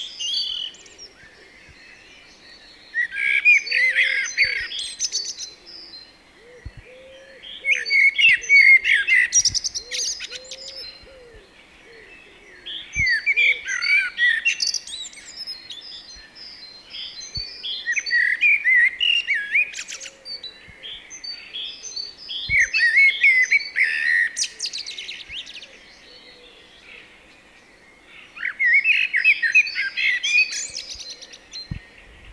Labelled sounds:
Common Blackbird (Turdus merula)
- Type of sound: song